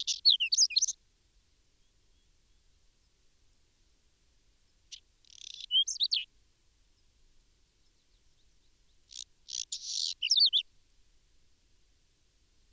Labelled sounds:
Whinchat (Saxicola rubetra)
- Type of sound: song